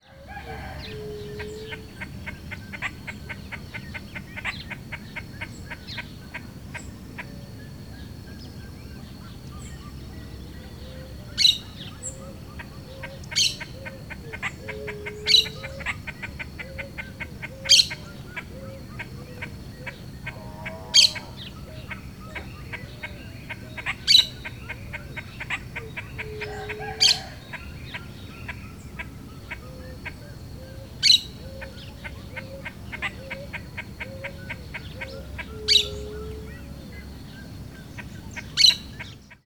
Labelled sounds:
Henna-capped Foliage-gleaner (Clibanornis rectirostris)
- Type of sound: song
- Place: Brejo dos Caboclinhos, Corumbataí, São Paulo, Brazil
- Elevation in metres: 600
- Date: 2019-09-01 09:33